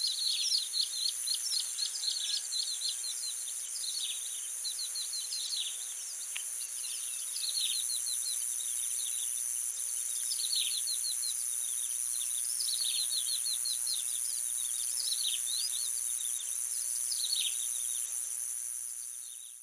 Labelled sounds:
Yellow-bellied Prinia (Prinia flaviventris)
- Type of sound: song